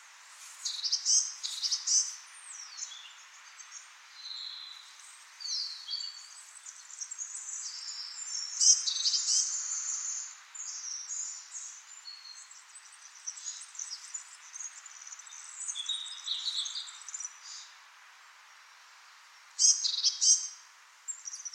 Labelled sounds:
Eurasian Blue Tit (Cyanistes caeruleus)
- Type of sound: song
- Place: Centro Urbano de Santo Tirso, Porto, Portugal
- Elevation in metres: 70
- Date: 2024-03-14 10:04